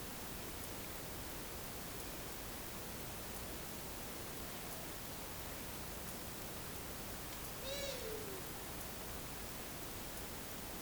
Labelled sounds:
Long-eared Owl (Asio otus)
- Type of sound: song